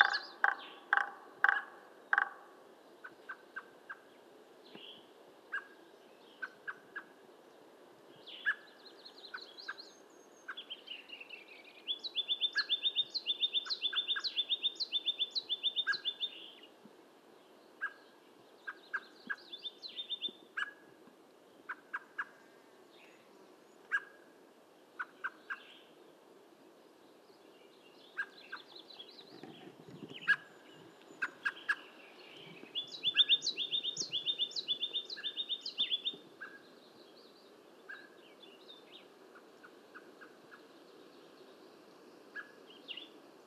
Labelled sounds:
Williamson's Sapsucker (Sphyrapicus thyroideus)